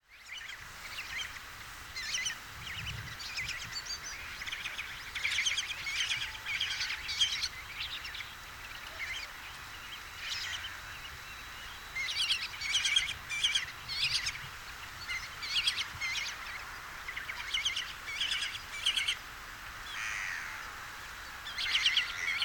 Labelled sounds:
Black-tailed Godwit (Limosa limosa)
- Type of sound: call
- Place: Bay of Cádiz (near Poblado de Sancti Petri), Cádiz, Andalucía, Spain
- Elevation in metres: 10
- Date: 2024-01-14 10:00